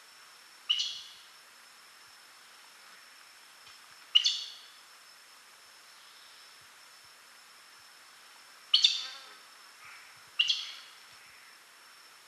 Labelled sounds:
Black-necked Aracari (Pteroglossus aracari)
- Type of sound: call